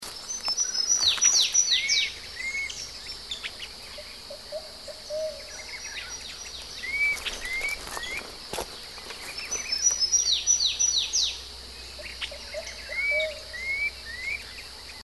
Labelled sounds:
Planalto Tyrannulet (Phyllomyias fasciatus)
- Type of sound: call
- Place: Barra Caldeirões-Sobrado, Taguatinga, Tocantins, Brazil
- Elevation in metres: 550
- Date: 2019-10-02 08:00